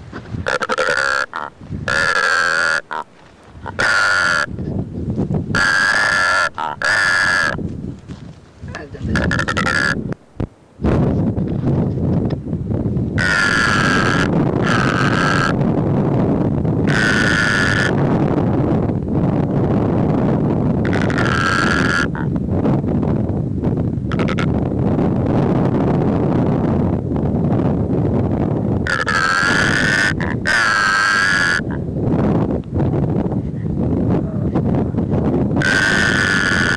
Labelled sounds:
Secretarybird (Sagittarius serpentarius)